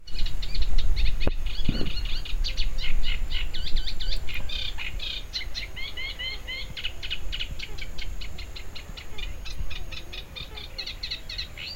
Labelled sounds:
Eurasian Reed Warbler (Acrocephalus scirpaceus)
- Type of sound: song
- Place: Montsià (near Riumar), Tarragona, Catalunya, Spain
- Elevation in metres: 0
- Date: 2021-06-13 09:00